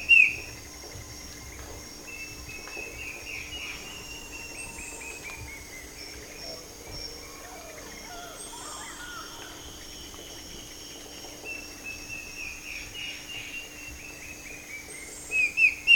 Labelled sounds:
Black-headed Antbird (Percnostola rufifrons)